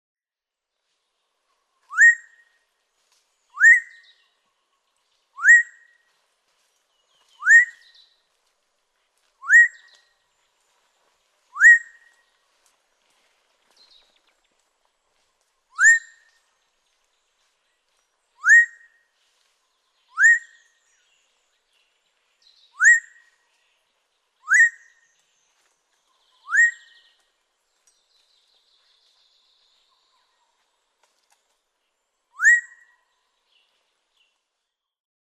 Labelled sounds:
Pollen's Vanga (Xenopirostris polleni)
- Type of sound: song
- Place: Ranomafana National Park, Fianarantsoa, Madagascar
- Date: 2012-10-20 09:00